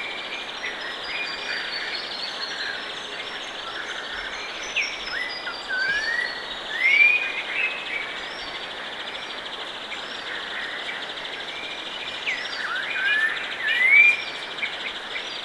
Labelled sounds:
Tanzanian Illadopsis (Illadopsis distans)